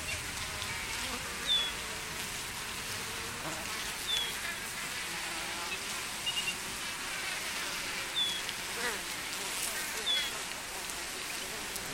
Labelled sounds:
Corsican Finch (Carduelis corsicana)
- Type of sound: call